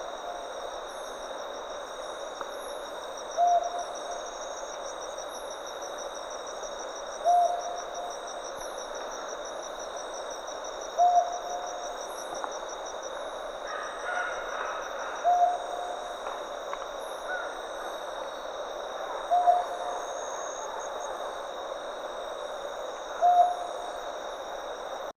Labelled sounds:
Pemba Scops Owl (Otus pembaensis)
- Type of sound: song